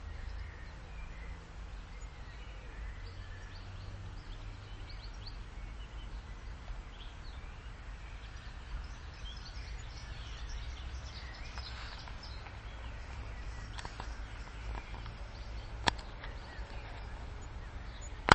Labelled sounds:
European Goldfinch (Carduelis carduelis)
- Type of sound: call, flight call
- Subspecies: carduelis
- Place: Gmina Kęty (near Kęty), Powiat oświęcimski, Małopolskie, Poland
- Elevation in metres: 280
- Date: 2021-05-16 17:10